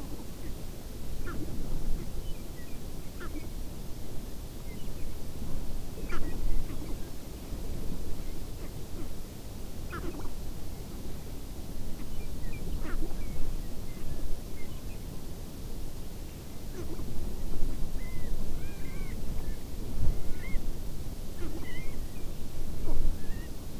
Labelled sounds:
Sharp-tailed Grouse (Tympanuchus phasianellus)